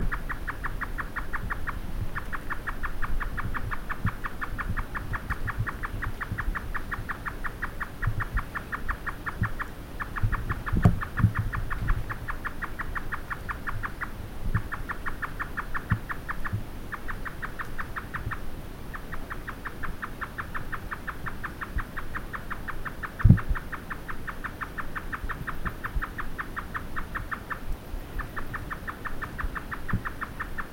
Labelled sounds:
Blackish Tapaculo (Scytalopus latrans)
- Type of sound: song
- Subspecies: subcinereus
- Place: Reserva Tapichalaca, Sendero Jocotoco (stakeout), Zamora Chinchipe, Ecuador
- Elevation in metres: 2600
- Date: 2020-02-05 17:25